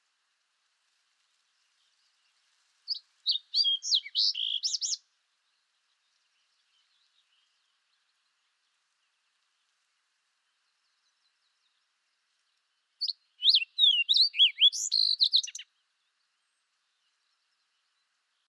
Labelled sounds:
Slate-colored Fox Sparrow (Passerella schistacea)
- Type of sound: song